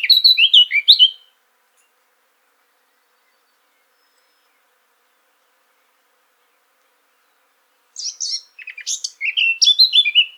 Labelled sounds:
Eurasian Blackcap (Sylvia atricapilla)
- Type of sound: song